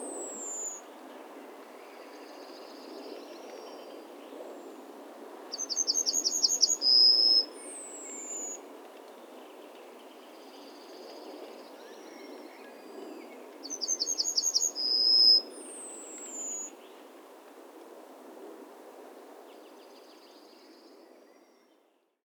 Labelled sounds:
Yellowhammer (Emberiza citrinella)
- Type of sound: song